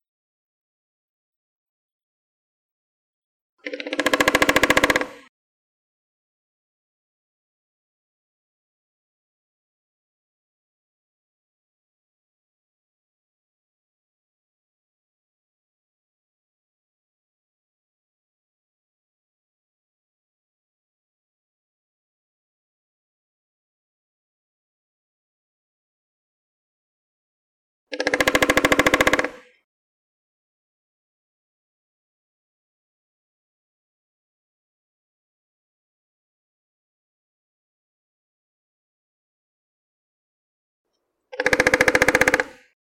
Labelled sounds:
Eurasian Three-toed Woodpecker (Picoides tridactylus)
- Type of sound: drumming